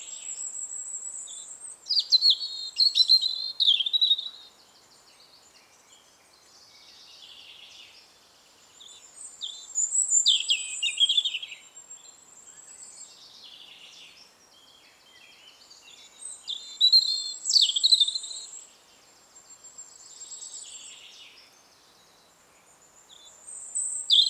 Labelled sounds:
European Robin (Erithacus rubecula)
- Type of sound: song